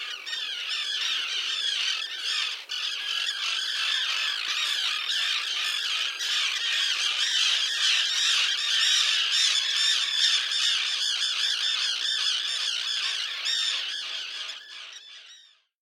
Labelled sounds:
Common Tern (Sterna hirundo)
- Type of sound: flight call